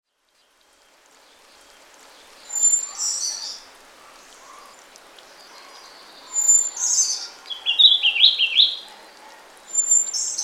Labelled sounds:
Rufous-bellied Niltava (Niltava sundara)
- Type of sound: song
- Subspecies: denotata
- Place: Mount Fansipan, Vietnam
- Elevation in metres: 2300